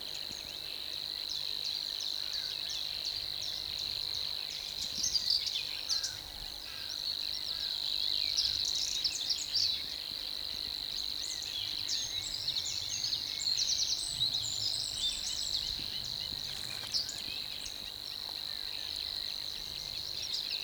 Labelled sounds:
Savi's Warbler (Locustella luscinioides)
- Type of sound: song